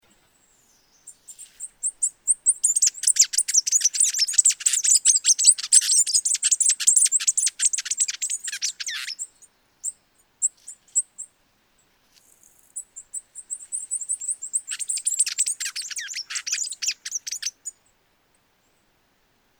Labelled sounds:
Black-headed Hemispingus (Pseudospingus verticalis)
- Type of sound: song
- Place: San Andres-Jimbura road, Cordillera Las Lagunillas, Zamora-Chinchipe, Ecuador
- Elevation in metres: 3000
- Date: 2012-04-11 07:45
- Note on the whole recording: response to playback from a pair of birds, singing from the tops of trees in roadside elfin forest